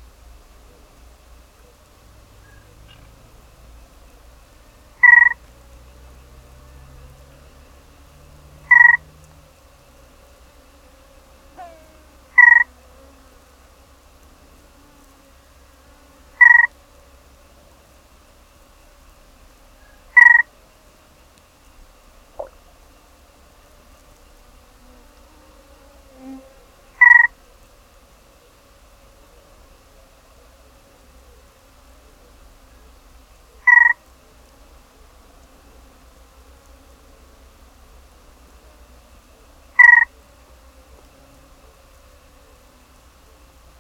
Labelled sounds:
Swinhoe's Rail (Coturnicops exquisitus)
- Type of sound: song